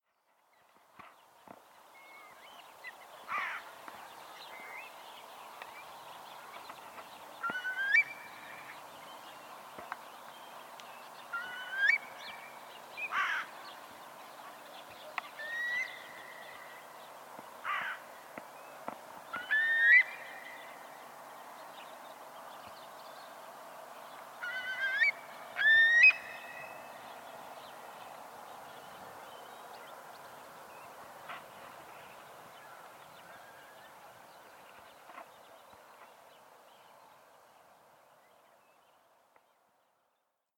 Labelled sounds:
Eurasian Curlew (Numenius arquata)
- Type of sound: flight call
- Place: Pilmore, County Cork, Ireland
- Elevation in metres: 0
- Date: 2020-01-24 13:35
- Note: Calls from two Eurasian Curlew in flight over a small marsh. High pass filter applied below 1kHz